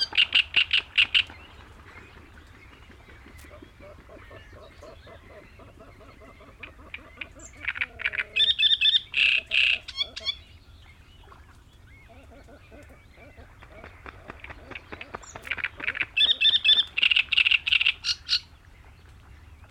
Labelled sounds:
Great Reed Warbler (Acrocephalus arundinaceus)
- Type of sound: song